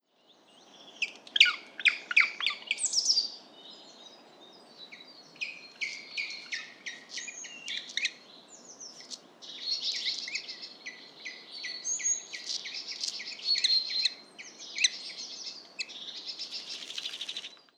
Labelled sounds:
Grey-headed Woodpecker (Picus canus)
- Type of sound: call
- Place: Baggböle, Umeå, Västerbottens län, Sweden
- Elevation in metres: 10
- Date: 2022-03-08 08:00